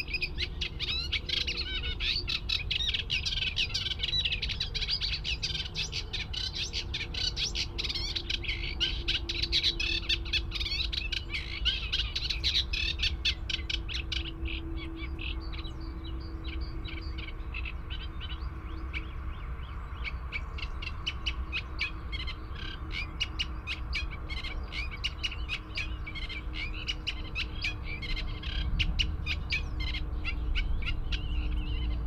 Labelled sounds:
Eurasian Reed Warbler (Acrocephalus scirpaceus)
- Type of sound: song